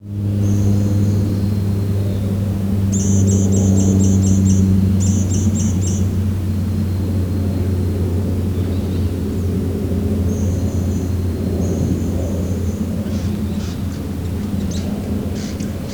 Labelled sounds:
White-throated Hummingbird (Leucochloris albicollis)
- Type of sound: call
- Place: Floresta Estadual Edmundo Navarro de Andrade (FEENA), Rio Claro, São Paulo, Brazil
- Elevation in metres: 650
- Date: 2019-08-08 09:36